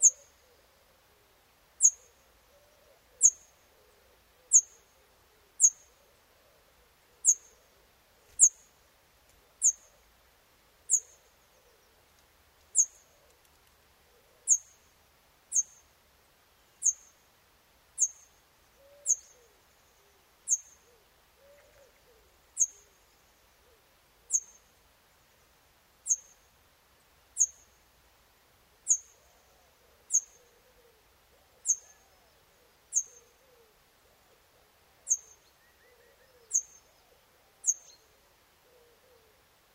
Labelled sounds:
Cirl Bunting (Emberiza cirlus)